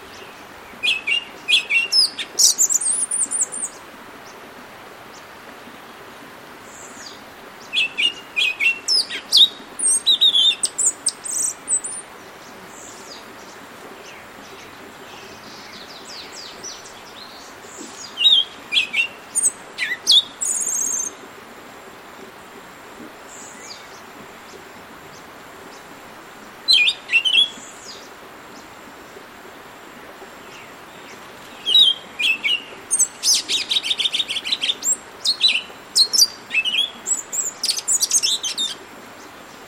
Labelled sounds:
Pale-eyed Thrush (Turdus leucops)
- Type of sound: song